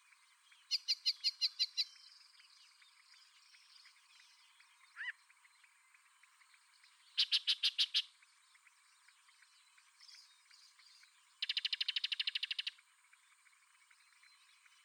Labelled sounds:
Yellow-breasted Chat (Icteria virens)
- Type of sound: song